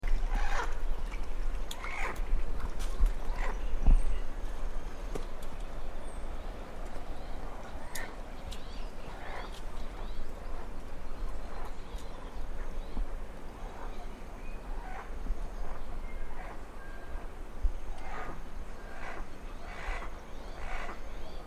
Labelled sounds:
Brown Teal (Anas chlorotis)
- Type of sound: alarm call, call
- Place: Tawharanui Peninsula, Auckland, Auckland, New Zealand
- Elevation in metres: 20
- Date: 2013-11-26 14:00
- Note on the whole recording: Completely raw recording with brief vocal details at the end. Two individual brown teal (pateke) possibly one male and one female. Birds were calling and then were spooked and the calls potentially then became alarm calls. Recorded close to the individuals, in dry, clear conditions. The birds were foraging on the water among wetland vegetation on the edge of a small lagoon in a predator-free reserve